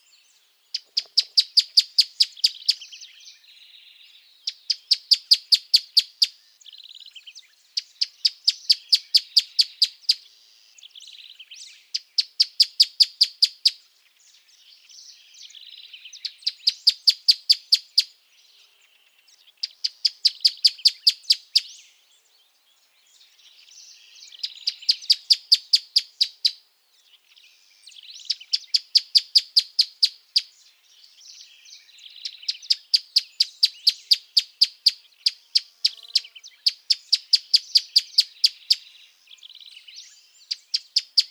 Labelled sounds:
Bolivian Earthcreeper (Tarphonomus harterti)
- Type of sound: song